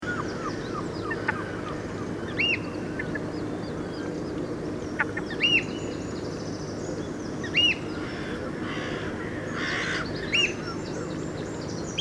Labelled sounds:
Eurasian Oystercatcher (Haematopus ostralegus)
- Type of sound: call
- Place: Plouezoc'h, Finistere, Brittany, France
- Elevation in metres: 30
- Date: 2013-08-15 07:30